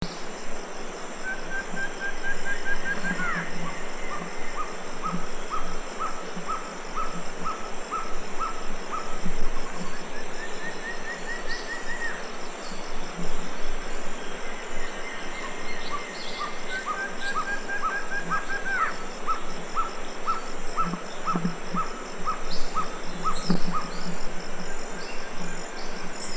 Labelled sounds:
Plain-winged Antshrike (Thamnophilus schistaceus)
- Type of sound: song
- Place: Ramal Seringal Cachoeira, Xapuri, Acre, Brazil
- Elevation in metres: 260
- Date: 2013-06-22 08:00